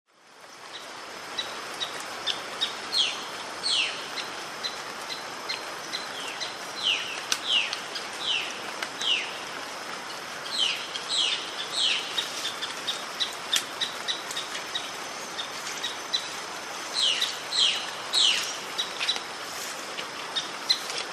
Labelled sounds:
Violaceous Jay (Cyanocorax violaceus)
- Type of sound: call
- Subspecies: violaceus
- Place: Reserva Maicu, Nangaritza, Zamora Chinchipe, Ecuador
- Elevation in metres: 850
- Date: 2014-07-20 14:00